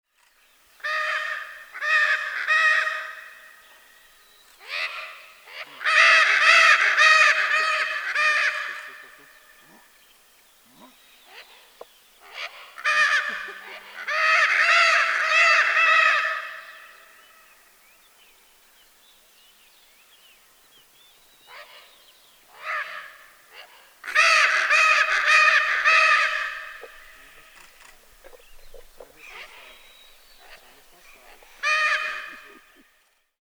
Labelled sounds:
Lear's Macaw (Anodorhynchus leari)
- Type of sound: canto
- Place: Estação Biológica de Canudos, Brazil
- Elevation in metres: 500
- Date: 2019-03-17 06:25